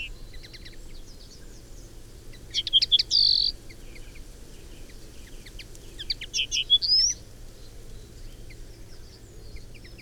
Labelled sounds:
Common Linnet (Linaria cannabina)